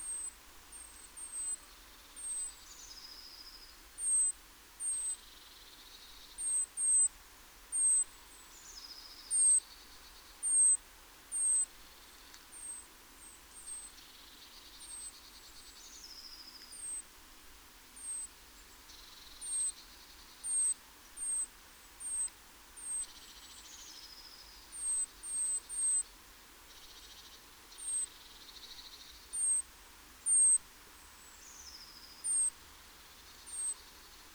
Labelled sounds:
Great Tit (Parus major)